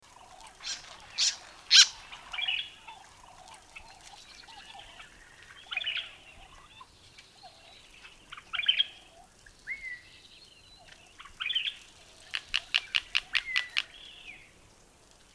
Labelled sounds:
Pringle's Puffback (Dryoscopus pringlii)
- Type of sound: call
- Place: Yabello - Mega Road, 26 km south of Yabello, Ethiopia
- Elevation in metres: 1500
- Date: 2015-01-07 08:00
- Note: natural vocalization; calls from a male bird moving low through the undergrowth of dense thornscrub